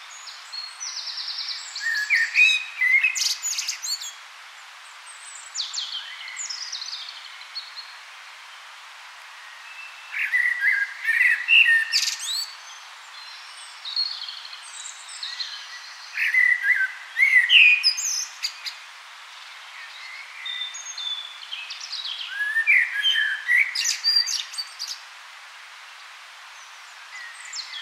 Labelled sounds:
Common Blackbird (Turdus merula)
- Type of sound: song